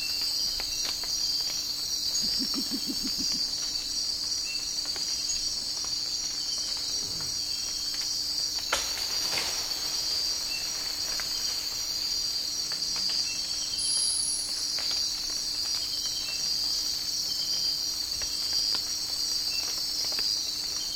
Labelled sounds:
Spectacled Owl (Pulsatrix perspicillata)